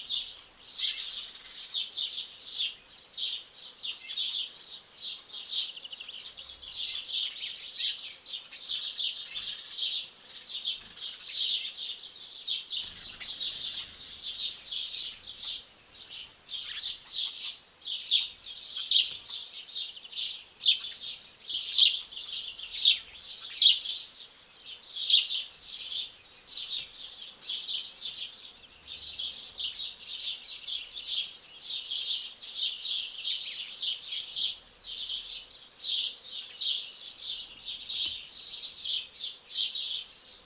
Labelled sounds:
House Sparrow (Passer domesticus)